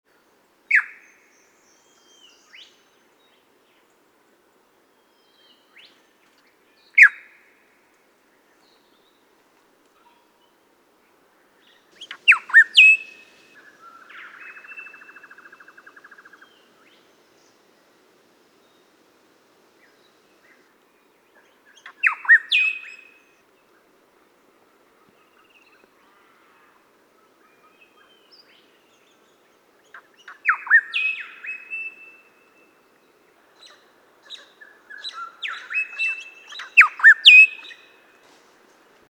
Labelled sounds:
Grey Shrikethrush (Colluricincla harmonica)
- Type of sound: call, song
- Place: Derwent Bridge, Walls of Jerusalem NP Tas, Australia
- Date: 2012-01-05 06:45